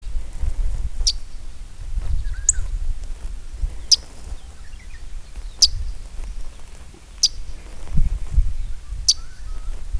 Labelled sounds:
Chestnut-eared Bunting (Emberiza fucata)
- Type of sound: alarm call
- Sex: male
- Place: Khasanskiy rayon, Primorskiy kray, Russian Federation
- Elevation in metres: 130
- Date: 2015-05-28 11:00